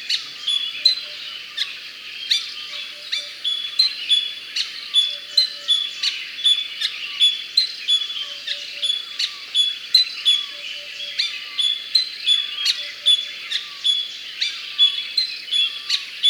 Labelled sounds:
Black Bulbul (Hypsipetes leucocephalus)